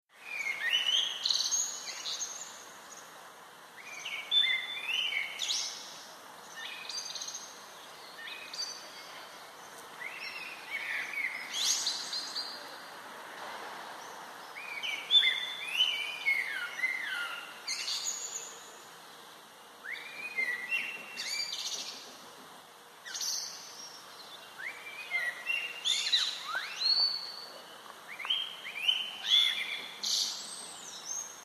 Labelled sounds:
Common Blackbird (Turdus merula)
- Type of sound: song
- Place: Nogueiró, Braga, Braga, Portugal
- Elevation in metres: 280
- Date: 2020-04-06 16:00